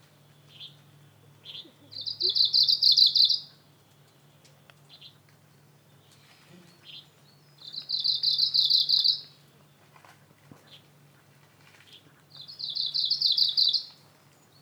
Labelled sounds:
Japanese Leaf Warbler (Phylloscopus xanthodryas)
- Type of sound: song